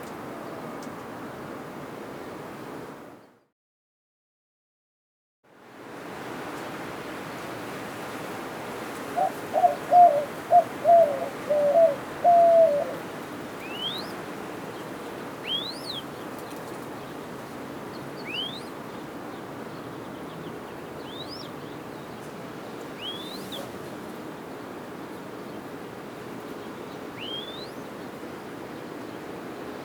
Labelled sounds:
White-winged Dove (Zenaida asiatica)
- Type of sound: begging call, call
- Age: adult, juvenile
- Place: Phoenix, Maricopa County, Arizona, United States
- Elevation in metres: 400
- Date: 2020-05-18 18:04
- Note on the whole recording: Mic set near WWDO juvenile just outside front door and left running. Juvenile calls heard, adult flies in giving a ‘wheeze’ call. Adult song, more juvenile calls, then the juvenile flies up to on top of the porch shade and the adult gives ‘wheeze’ call. Very windy but mics were sheltered by the house. Sony PCM-A10